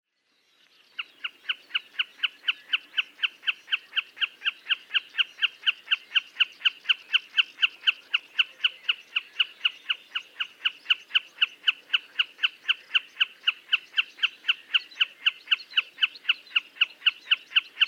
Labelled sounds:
Common Snipe (Gallinago gallinago)
- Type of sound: song
- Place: Dvietes paliene, Ilūkstes novads, Latvia
- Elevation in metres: 90
- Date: 2012-05-26 06:10